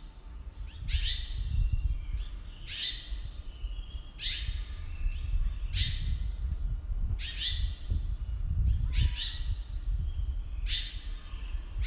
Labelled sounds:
Austral Thrush (Turdus falcklandii)